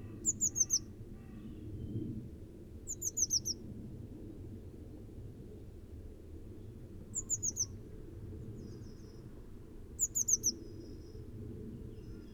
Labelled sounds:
Eurasian Blue Tit (Cyanistes caeruleus)
- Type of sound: call